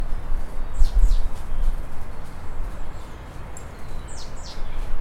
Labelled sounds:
Great Tit (Parus major)
- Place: Villa Ada, Italy
- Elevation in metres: 60
- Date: 2023-03-22 09:00
- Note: Bird briefly seen, but no details observable. General impression was a small passerine, sylvia/ phylloscopus size. Habitat was mixed woodland, oak predominating